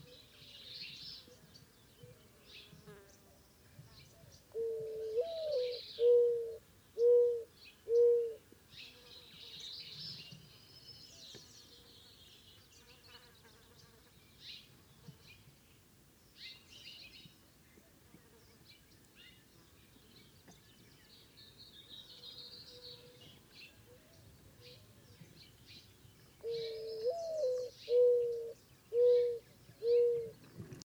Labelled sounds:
Mourning Dove (Zenaida macroura)
- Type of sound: song